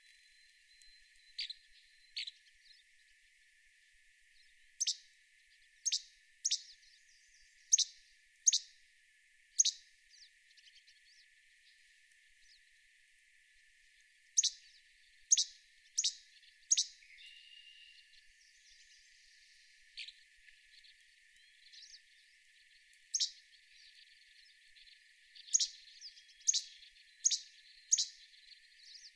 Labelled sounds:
Least Flycatcher (Empidonax minimus)
- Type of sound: song, songs and short buzzy trills
- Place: Rivière Éternité, Saguenay, Quebec, Canada
- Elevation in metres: 15
- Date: 2007-05-22 08:33